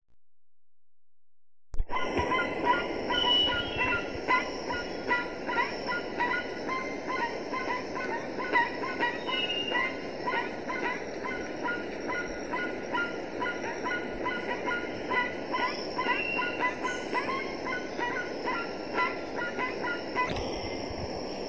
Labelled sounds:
Crested Guan (Penelope purpurascens)
- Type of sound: alarm call
- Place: Distrito Metropolitano de Quito, Pichincha, Ecuador
- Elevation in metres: 1500
- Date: 2013-01-17 17:00